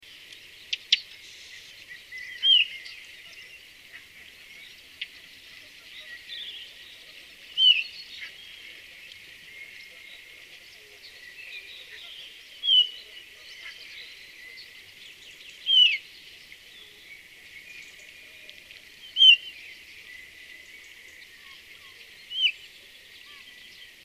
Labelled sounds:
Ring Ouzel (Turdus torquatus)
- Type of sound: call, song
- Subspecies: torquatus
- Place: Hammarsudden, Brevik, Västergötland, Sweden
- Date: 2006-04-25